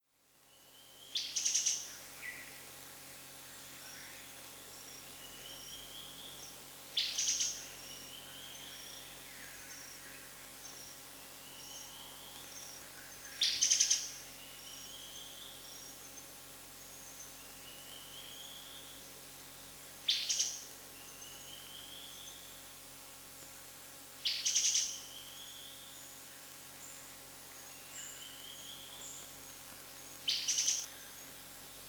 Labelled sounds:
Palawan Bulbul (Alophoixus frater)
- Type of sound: call
- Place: St. Paul's Subterranean national park, Palawan, Philippines
- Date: 1985-04-05 07:30